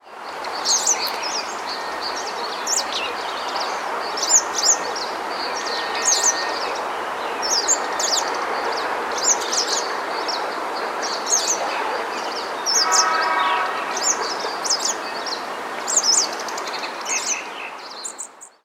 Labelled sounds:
Brown-rumped Seedeater (Crithagra tristriata)
- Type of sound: song
- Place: Ghion Hotel, Addis Ababa, Ethiopia
- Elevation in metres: 2400
- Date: 2018-11-27 05:55
- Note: Dawn chorus